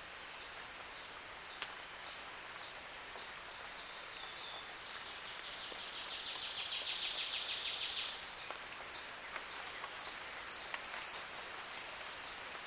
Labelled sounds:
Long-billed Hermit (Phaethornis longirostris)